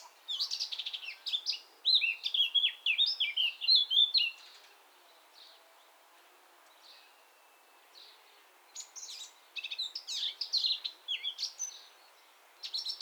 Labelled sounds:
Eurasian Blackcap (Sylvia atricapilla)
- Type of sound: song